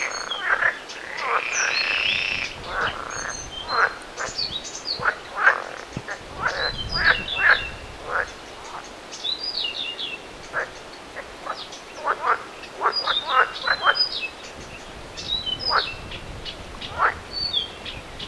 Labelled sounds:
Blyth's Reed Warbler (Acrocephalus dumetorum)
- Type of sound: song